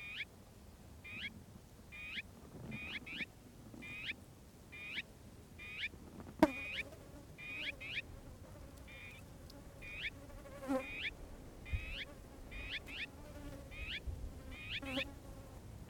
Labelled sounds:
Common Whitethroat (Curruca communis)